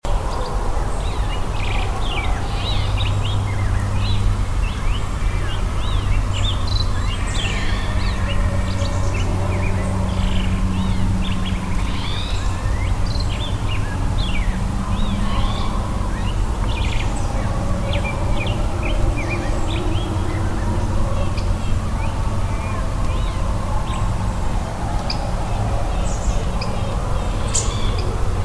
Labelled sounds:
Black-headed Grosbeak (Pheucticus melanocephalus)
- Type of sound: song
- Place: Rocky Point Bird Observatory, Metchosin, Vancouver Island, BC, Canada
- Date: 2012-08-16 08:07
- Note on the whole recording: BHGR not seen, juvenile male?? Recorded on a Marantz PMD661 recorder using a Sennheiser ME66 microphone